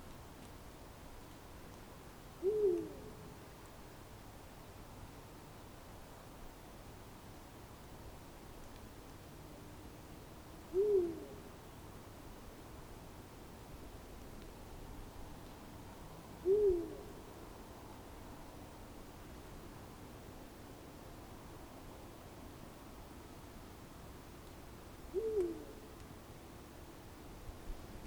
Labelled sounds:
Eurasian Eagle-Owl (Bubo bubo)
- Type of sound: song